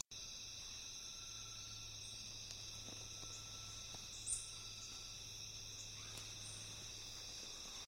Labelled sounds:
Great Tinamou (Tinamus major)
- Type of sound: song
- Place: Santa Cecilia, Serrania de San Lucas, Colombia
- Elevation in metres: 1550
- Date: 2010-01-08 17:30